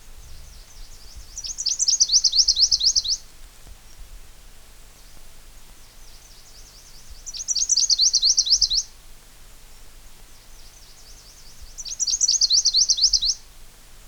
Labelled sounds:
Buff-barred Warbler (Phylloscopus pulcher)
- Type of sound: song
- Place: Singalila Forest, Darjeeling, West Bengal, India
- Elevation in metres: 3500
- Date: 1989-05-20 15:30
- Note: A few birds in smaller birch trees, surrounded by majestic silverfir forest. Dense fog